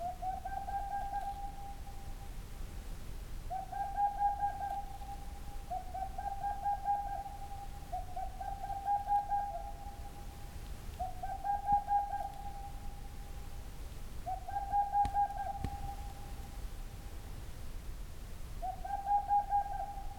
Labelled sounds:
Boreal Owl (Aegolius funereus)
- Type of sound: song